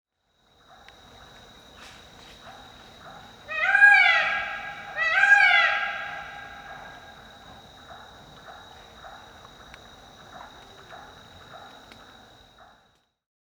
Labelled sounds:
Indian Peafowl (Pavo cristatus)
- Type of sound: song
- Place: Bardia National Park, Bheri, Mid-Western Region, Nepal
- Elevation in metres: 180
- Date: 2023-02-25 19:30